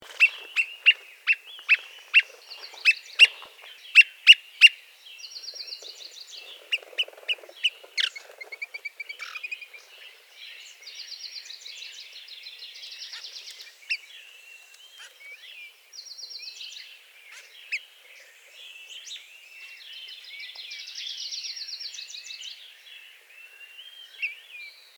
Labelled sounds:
Greater Pewee (Contopus pertinax)
- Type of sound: call
- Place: Reef Campground, Carr Canyon, Cochise Co., Arizona, United States
- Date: 2009-05-21 06:30
- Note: normal calls as well as some twittering calls